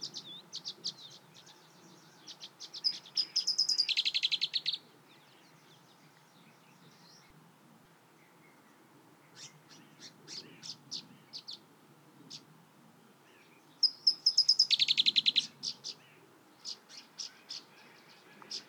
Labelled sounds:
California Towhee (Melozone crissalis)
- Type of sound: song